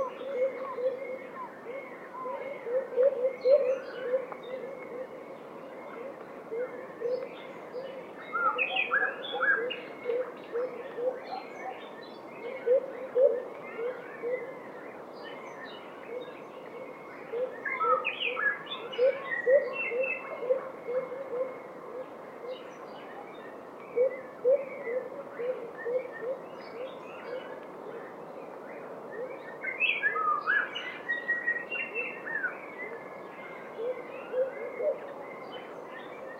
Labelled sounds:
Blue-capped Motmot (Momotus coeruliceps)
- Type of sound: call